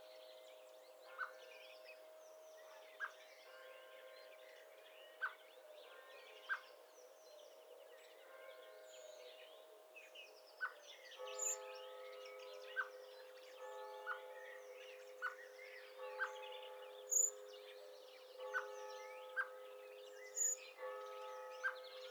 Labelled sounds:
Common Blackbird (Turdus merula)